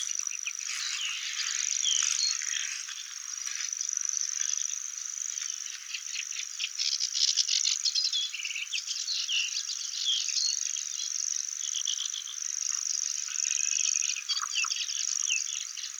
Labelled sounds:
Common Grasshopper Warbler (Locustella naevia)
- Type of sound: song
- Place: Westbroek, De Bilt, Utrecht, Netherlands
- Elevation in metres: 0
- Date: 2017-04-23 08:29